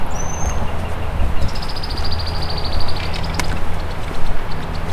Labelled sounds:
Brown-headed Cowbird (Molothrus ater)
- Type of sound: call, song
- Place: Missoula, Missoula County, Montana, United States
- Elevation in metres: 950
- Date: 2018-05-23 10:03